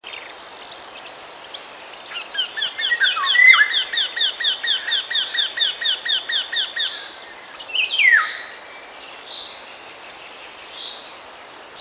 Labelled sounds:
Eurasian Wryneck (Jynx torquilla)
- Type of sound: song
- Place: Berlin, Spandau, Eiskeller, Germany
- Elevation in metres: 30
- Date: 2020-05-06 10:24